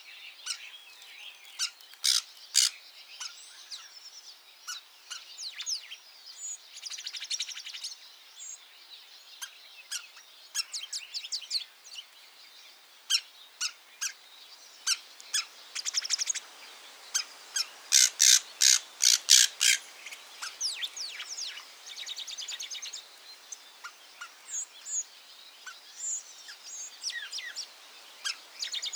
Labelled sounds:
Canyon Towhee (Melozone fusca)